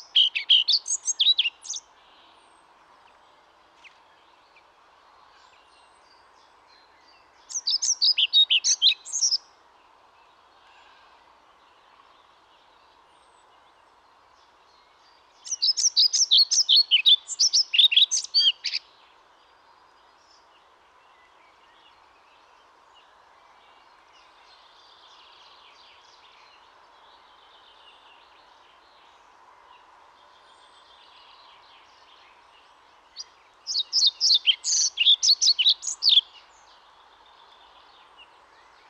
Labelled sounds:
European Pied Flycatcher (Ficedula hypoleuca)
- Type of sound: song